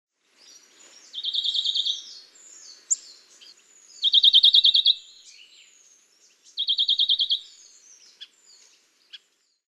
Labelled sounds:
Green Shrike-babbler (Pteruthius xanthochlorus)